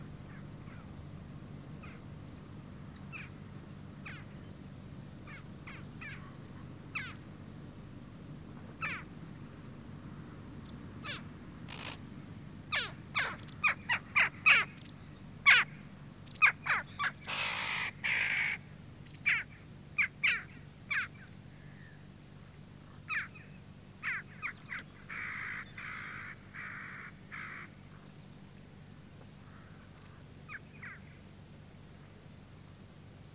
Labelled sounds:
Western Jackdaw (Coloeus monedula)
- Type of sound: alarm call, flight call
- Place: Derrynafinnia, County Cork, Ireland
- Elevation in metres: 0
- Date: 2022-10-14 07:30